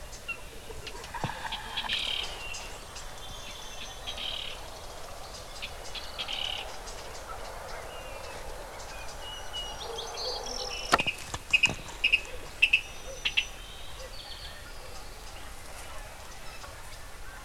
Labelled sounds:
Virginia Rail (Rallus limicola)
- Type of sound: song